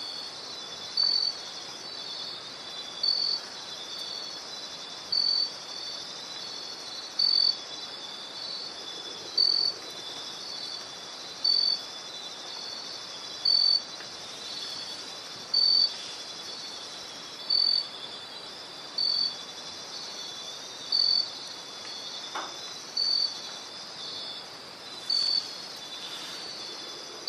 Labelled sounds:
Band-bellied Owl (Pulsatrix melanota)
- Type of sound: song